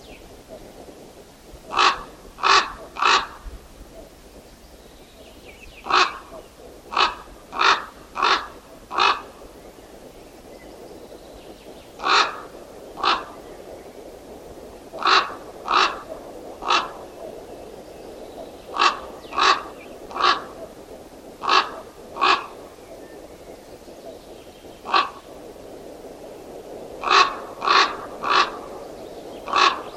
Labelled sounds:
Northern Raven (Corvus corax)
- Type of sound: call